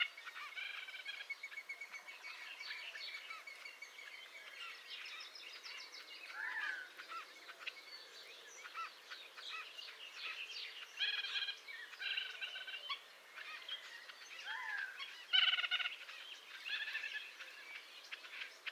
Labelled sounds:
White-breasted Nuthatch (Sitta carolinensis)